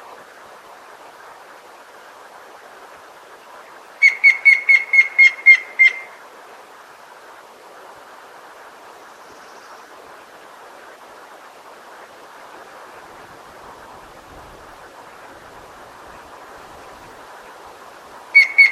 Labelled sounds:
Grey-headed Woodpecker (Picus canus)
- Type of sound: call